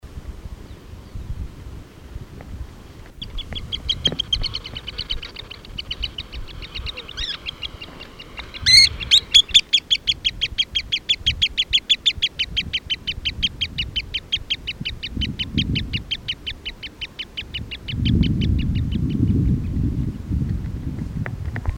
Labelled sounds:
Slender-billed Miner (Geositta tenuirostris)
- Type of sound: flight song
- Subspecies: kalimayae
- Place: Cotopaxi: above Angamarca, Ecuador
- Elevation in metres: 3450
- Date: 1992-08-18